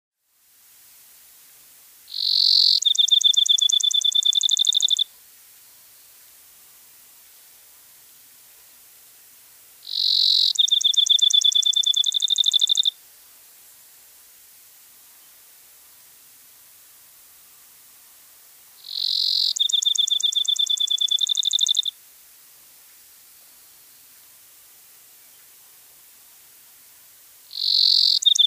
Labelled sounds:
Brewer's Sparrow (Spizella breweri)
- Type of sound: song
- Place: Mono Lake, south end, California, United States
- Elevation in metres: 2000
- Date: 2022-05-27 07:48